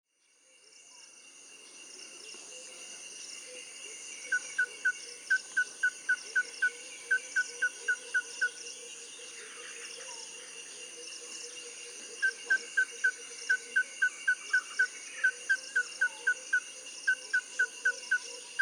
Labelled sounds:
Yellow-throated Tinkerbird (Pogoniulus subsulphureus)
- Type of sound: song
- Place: Nsuta Forest, Ghana
- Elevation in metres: 60
- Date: 2017-11-07 08:21